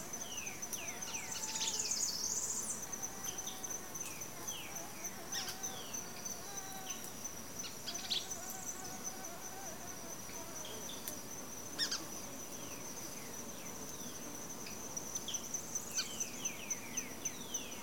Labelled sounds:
Mouse-colored Tyrannulet (Phaeomyias murina)
- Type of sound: song